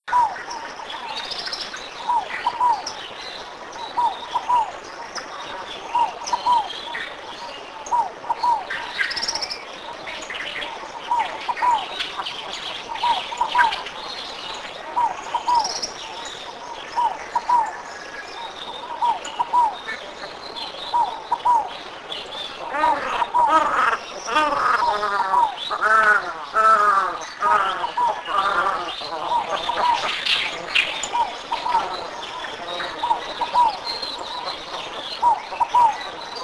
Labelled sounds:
Scaled Dove (Columbina squammata)
- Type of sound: call, song
- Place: Achaguas, Apure, Venezuela
- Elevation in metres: 70
- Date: 2009-01-26 10:30